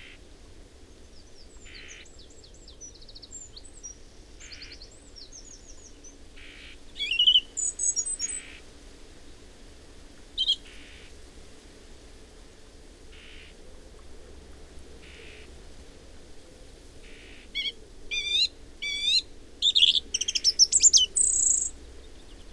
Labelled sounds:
Song Thrush (Turdus philomelos)
- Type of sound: song